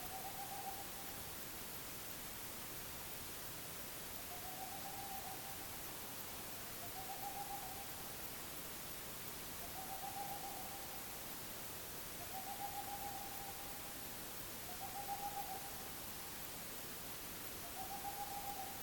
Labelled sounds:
Boreal Owl (Aegolius funereus)